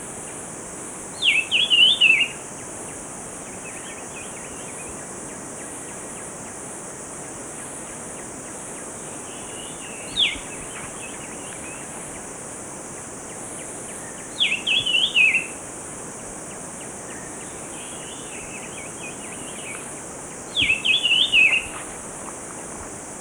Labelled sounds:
Black-browed Fulvetta (Alcippe grotei)
- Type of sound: song
- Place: Bach Ma National Park, Vietnam
- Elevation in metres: 1000
- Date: 2000-04-28
- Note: Not 100% sure. Tentatively identified from recording. In the field assumed to be a Mountain Fulvetta, but I think the song is too different. Comments are welcome!